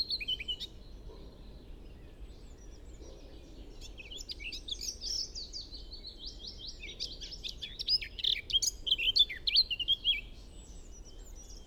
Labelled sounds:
Eurasian Blackcap (Sylvia atricapilla)
- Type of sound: song